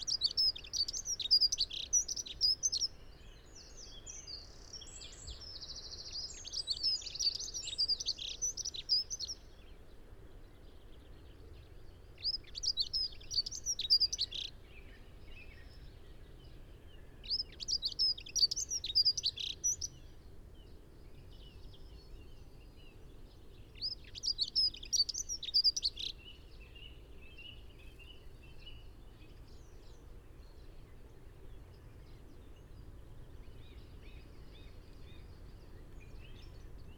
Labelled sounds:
Dunnock (Prunella modularis)
- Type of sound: song